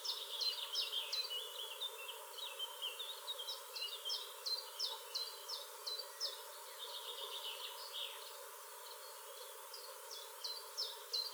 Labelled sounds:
Common Chiffchaff (Phylloscopus collybita)
- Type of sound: song